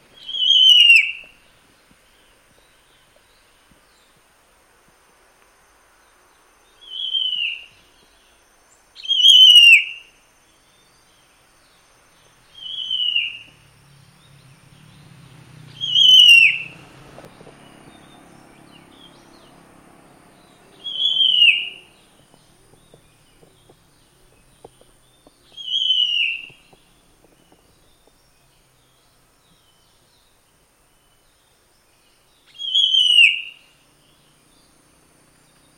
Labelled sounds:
Wallacean Cuckooshrike (Coracina personata)